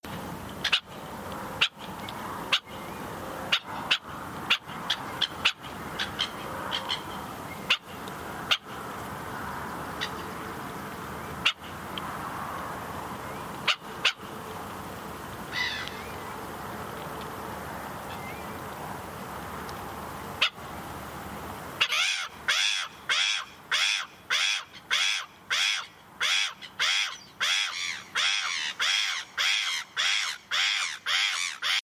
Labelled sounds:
Grey-headed Gull (Chroicocephalus cirrocephalus)
- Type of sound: call, flight call
- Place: Port Elizabeth, Port Elizabeth, Eastern Cape, South Africa
- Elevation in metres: 10
- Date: 2015-08-31 16:00